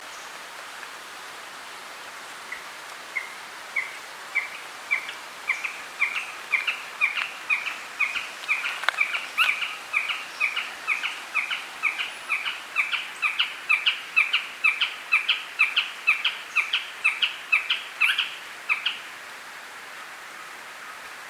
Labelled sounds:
Long-tailed Tapaculo (Scytalopus micropterus)
- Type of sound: song
- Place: Sector La Zarza, Cordillera del Cóndor (Zamora Chinchipe), Ecuador
- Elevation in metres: 1530
- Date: 2015-05-09 07:30
- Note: In big subtropical forest. In pair with XC245866 which is calling once or twice on this recording